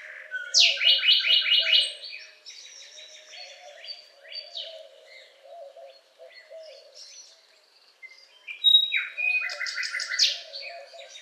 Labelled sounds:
Sinaloa Wren (Thryophilus sinaloa)